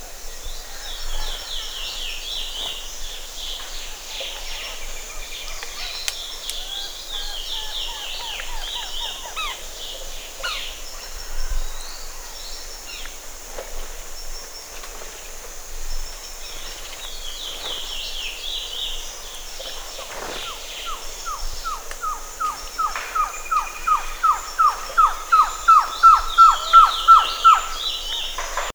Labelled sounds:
Green-backed Trogon (Trogon viridis)
- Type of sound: canto